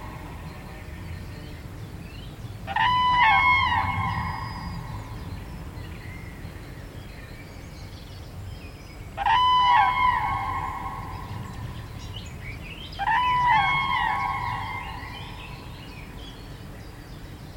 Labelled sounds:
Common Crane (Grus grus)
- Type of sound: song